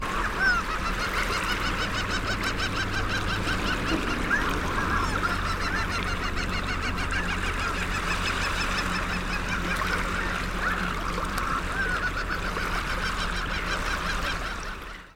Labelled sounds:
White-eyed Gull (Ichthyaetus leucophthalmus)
- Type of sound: call
- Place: Hurghada, Red Sea Governorate, Egypt
- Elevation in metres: 10
- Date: 2010-05-10 07:00